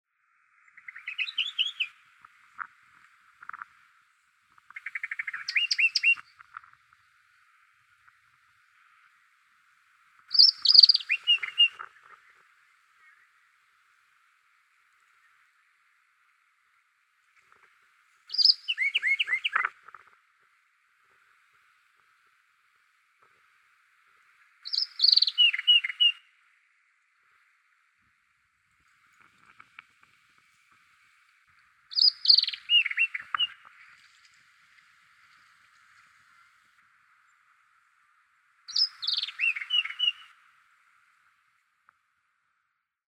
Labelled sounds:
Layard's Warbler (Curruca layardi)
- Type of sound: song
- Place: Karoo National Park, Western Cape, South Africa
- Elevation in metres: 950
- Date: 2017-03-13 12:30
- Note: Initially quite a bad recording with my phone, of a very tame bird only about 1.5 m from me next to the swimming pool at the main camp. Was exceptionally windy but I managed to cut that out almost completely in editing, as the frequency of the bird's song did not really overlap with the wind's. In scrubby, mountainous Karoo habitat